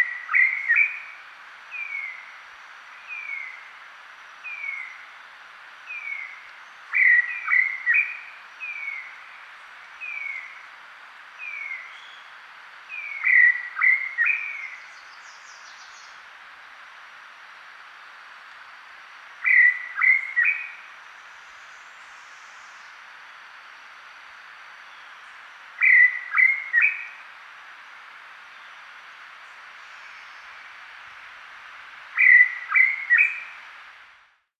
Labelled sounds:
Brown Tinamou (Crypturellus obsoletus)
- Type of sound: call